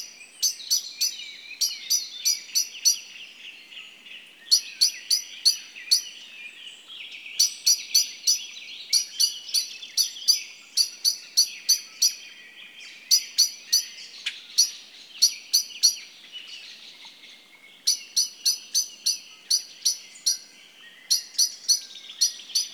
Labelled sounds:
Common Blackbird (Turdus merula)
- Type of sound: call